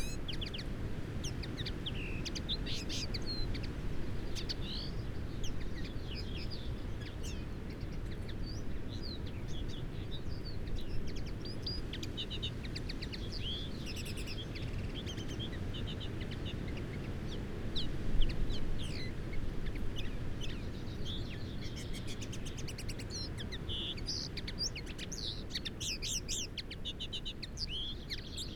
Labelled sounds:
Common Linnet (Linaria cannabina)
- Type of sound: song